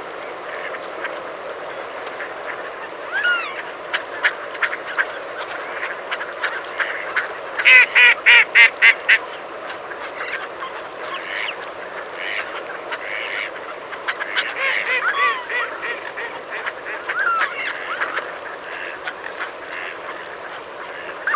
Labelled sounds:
Mute Swan (Cygnus olor)
- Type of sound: song